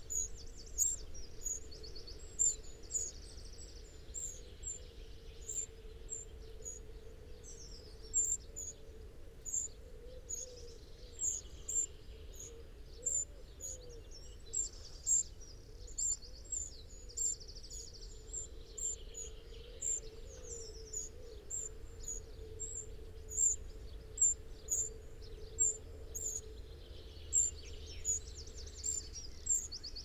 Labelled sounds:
Eurasian Wren (Troglodytes troglodytes)
- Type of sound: call